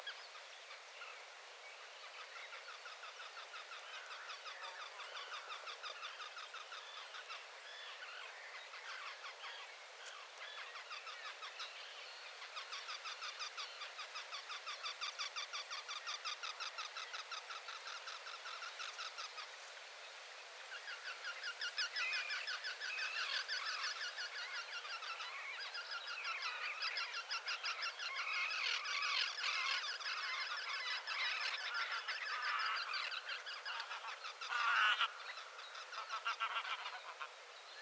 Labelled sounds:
Common Tern (Sterna hirundo)
- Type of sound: call
- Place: Brandenburg (near Zehdenick), Brandenburg, Germany
- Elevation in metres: 50
- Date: 2017-07-05 18:00
- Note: contact calls uttered by two pairs. One of the females was fed with fish by the partner